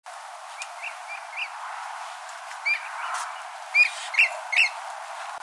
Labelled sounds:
Blue-tailed Bee-eater (Merops philippinus)
- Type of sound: call
- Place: Khao Din Sor, Chumphon province, Thailand
- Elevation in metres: 200
- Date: 2017-11-05 10:30